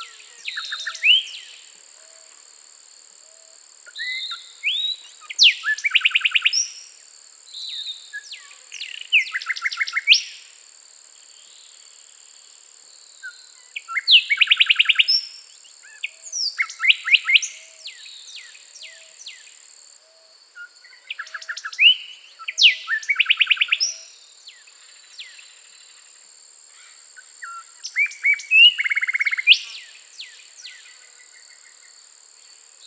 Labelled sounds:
Sinaloa Wren (Thryophilus sinaloa)
- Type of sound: song